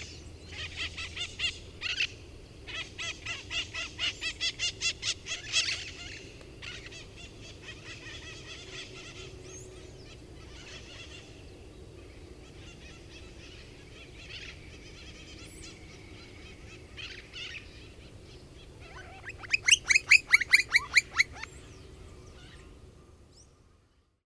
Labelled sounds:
Campo Flicker (Colaptes campestris)